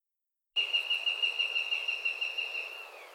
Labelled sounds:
Northern Goshawk (Accipiter gentilis)
- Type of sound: call
- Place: Amsterdam, Amsterdam, Noord-Holland, Netherlands
- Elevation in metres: 10
- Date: 2013-08-22 12:30